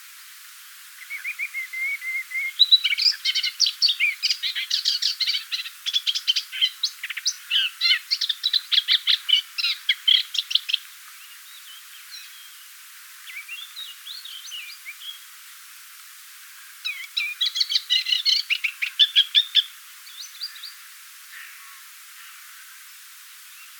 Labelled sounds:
Moustached Warbler (Acrocephalus melanopogon)
- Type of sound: song
- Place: Aiguamolls de l'Empordà, Girona, Catalonia, Spain
- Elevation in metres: 0
- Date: 2024-03-23 15:30